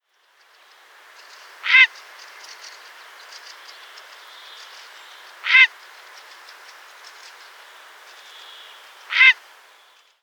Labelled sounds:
Grey Heron (Ardea cinerea)
- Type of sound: flight call
- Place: Järpen, Åre Municipality, Jämtlands län, Sweden
- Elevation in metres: 320
- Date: 2015-05-17 17:00
- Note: one sgl call edited in "loop"